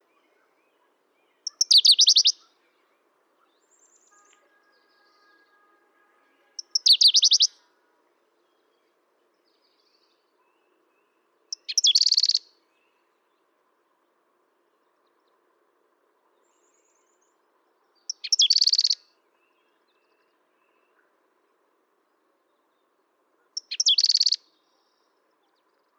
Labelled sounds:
Yellow-streaked Warbler (Phylloscopus armandii)
- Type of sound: song
- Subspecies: perplexus
- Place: Laoye Shan, Datong, Qinghai, China
- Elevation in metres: 2730
- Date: 2006-06-17 07:30